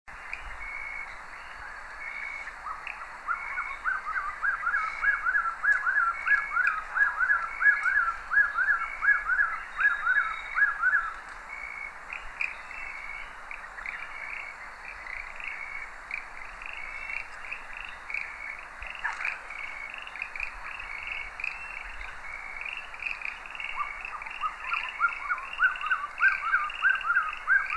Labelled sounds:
Lyre-tailed Nightjar (Uropsalis lyra)
- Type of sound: song
- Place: San Pedro, Manu road, Cuzco, Peru
- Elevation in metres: 1500
- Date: 2011-11-04 18:30
- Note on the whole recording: Playback response